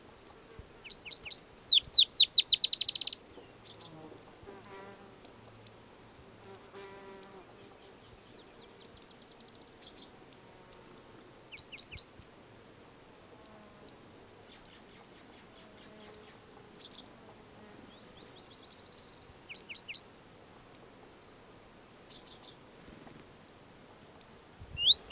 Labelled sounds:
Black-chinned Sparrow (Spizella atrogularis)
- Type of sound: song
- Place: Prescott, Yavapai, Arizona, United States
- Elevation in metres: 1800
- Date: 2015-03-10 07:00
- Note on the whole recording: In scrub oak chaparral. Note that there are 2 song types. One with upslurred notes, and one with downslurred notes